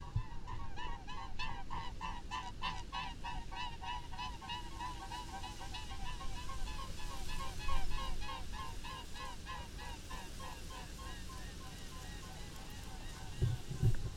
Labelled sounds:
Mute Swan (Cygnus olor)
- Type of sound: wing beat
- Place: Observatoire de la Réserve Naturelle de l'Estuaire de la Seine (near Gonfreville-l'Orcher), Seine-Maritime, Normandie, France
- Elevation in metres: 10
- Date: 2022-04-26 19:59